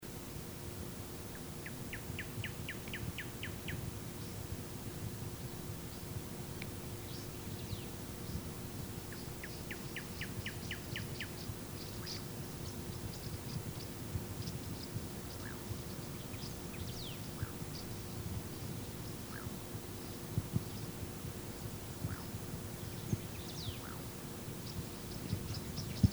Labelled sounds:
Elegant Crescentchest (Melanopareia elegans)
- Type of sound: call
- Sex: male
- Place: Lambayeque: El Tocto, Peru
- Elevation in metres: 200
- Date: 1987-05-24
- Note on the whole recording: First cut natural, last after playback. Ref. tape 6B 202-212,-231